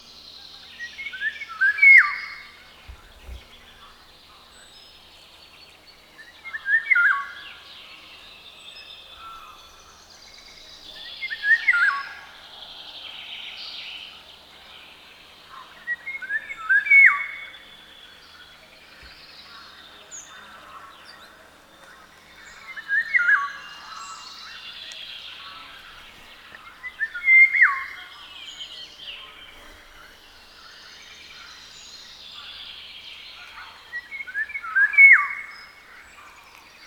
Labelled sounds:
Eurasian Golden Oriole (Oriolus oriolus)
- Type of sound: Song
- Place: Gülper See, County Havelland, Fed. state Brandenburg., Germany
- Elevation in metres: 50
- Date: 2009-05-18 10:43